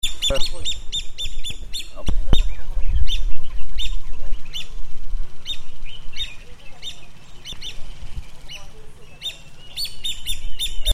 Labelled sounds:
Crowned Hornbill (Lophoceros alboterminatus)
- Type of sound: call, flight call
- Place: Mawokota, Mpigi, Central Region, Uganda
- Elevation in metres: 1200
- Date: 2014-04-04 13:00